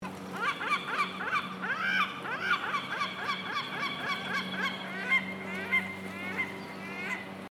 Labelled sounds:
Lesser Black-backed Gull (Larus fuscus)
- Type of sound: call
- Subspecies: graellsii
- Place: Edinburgh, Edinburgh, Scotland, United Kingdom
- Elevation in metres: 10
- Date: 2022-04-13 11:00